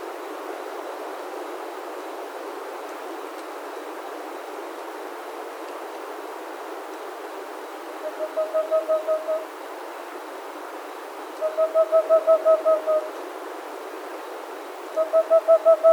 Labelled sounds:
Whiskered Screech Owl (Megascops trichopsis)